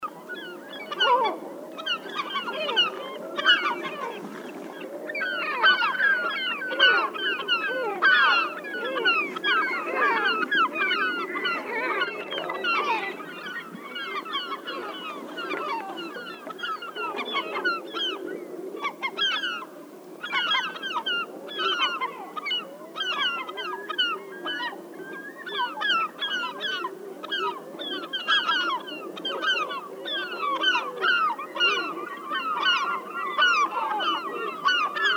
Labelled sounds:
American Herring Gull (Larus smithsonianus)
- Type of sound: call, flight call
- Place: Bon-Désir, La Haute-Côte-Nord, Québec, Canada
- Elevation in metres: 0
- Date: 2015-05-16 04:57
- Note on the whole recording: Small colony in flight and at nesting sites. Habitat: mud flats, rocky flats